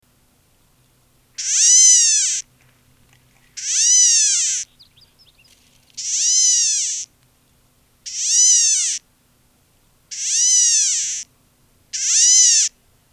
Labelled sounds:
California Gnatcatcher (Polioptila californica)
- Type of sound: call
- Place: Kabian Park, Riverside Co., California, United States
- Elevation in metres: 460
- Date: 2014-09-01 08:20